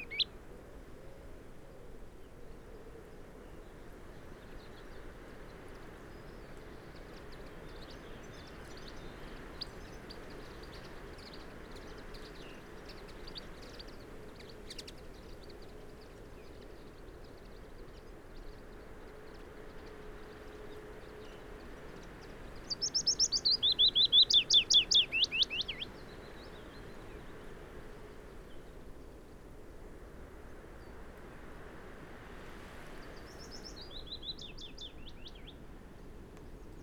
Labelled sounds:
Willow Warbler (Phylloscopus trochilus)
- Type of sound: song